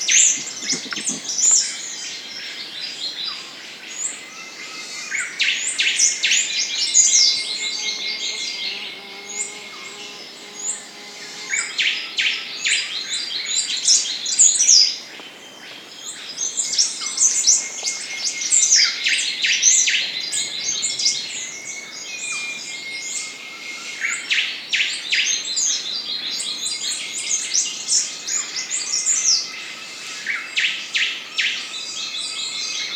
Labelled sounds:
Regent Whistler (Pachycephala schlegelii)
- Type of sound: call